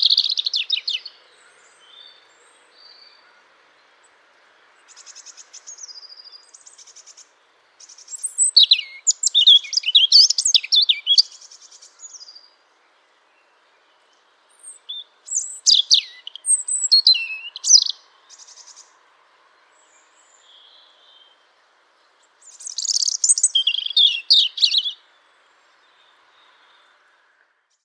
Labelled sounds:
European Robin (Erithacus rubecula)
- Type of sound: song